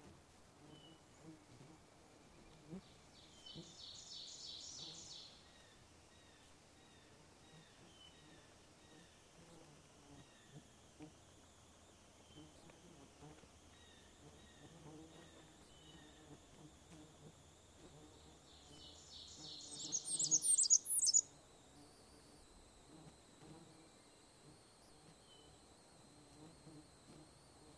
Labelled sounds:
Blackburnian Warbler (Setophaga fusca)